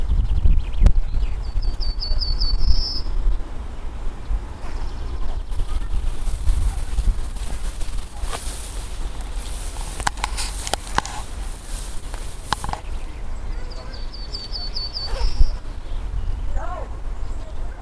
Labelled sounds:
Yellowhammer (Emberiza citrinella)
- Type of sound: call, song
- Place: Verkių seniūnija (near Vilnius), Vilniaus miesto savivaldybė, Vilnius County, Lithuania
- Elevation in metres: 110
- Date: 2014-06-14 17:01